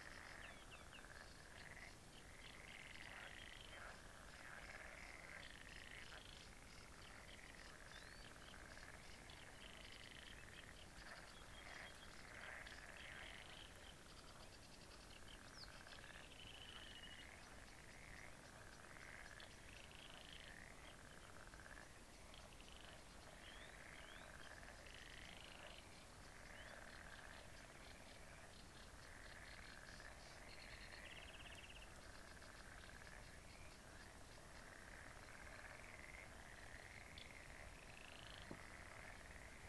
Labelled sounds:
Baillon's Crake (Zapornia pusilla)
- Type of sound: song